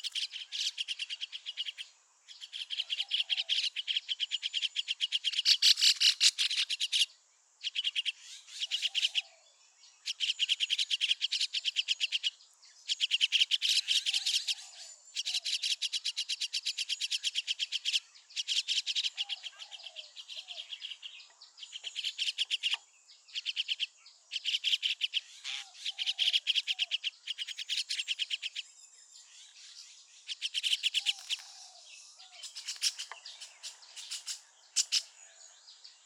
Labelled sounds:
White-shouldered Starling (Sturnia sinensis)
- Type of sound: call